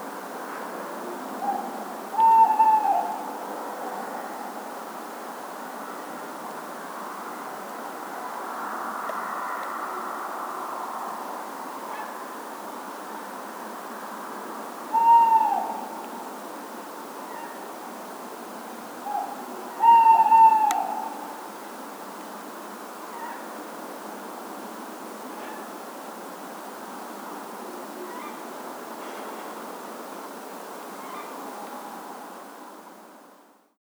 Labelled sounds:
Tawny Owl (Strix aluco)